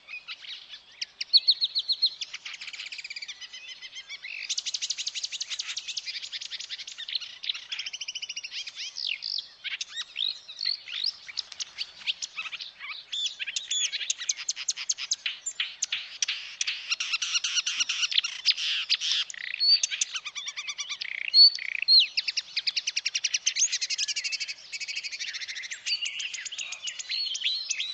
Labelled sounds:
Marsh Warbler (Acrocephalus palustris)
- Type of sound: song